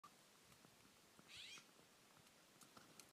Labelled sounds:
Woodhouse's Scrub Jay (Aphelocoma woodhouseii)
- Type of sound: call
- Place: Upper Madera Canyon, Santa Cruz County, Arizona, United States
- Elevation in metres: 2200
- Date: 2015-12-16 10:30